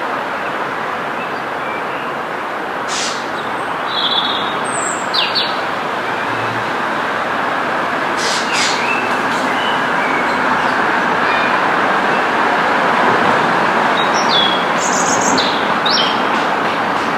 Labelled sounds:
Eurasian Jay (Garrulus glandarius)